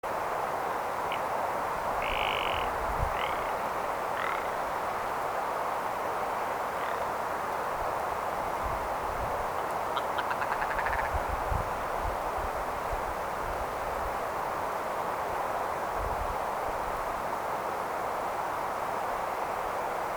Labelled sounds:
Rock Ptarmigan (Lagopus muta)
- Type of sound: song
- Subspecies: pleskei
- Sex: male
- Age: adult
- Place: Momskiy Natsional'nyy Ulus, Sakha Republic, Russian Federation
- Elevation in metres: 1200
- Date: 2021-06-27 02:30